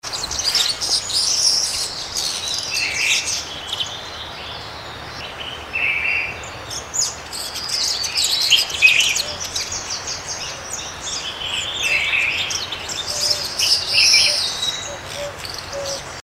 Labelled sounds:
Village Weaver (Ploceus cucullatus)
- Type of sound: call, song
- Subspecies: cucullatus
- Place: Limbe Botanical Garden, Limbe, Cameroon
- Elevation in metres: 0
- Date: 2012-04-07
- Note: Several birds around a colony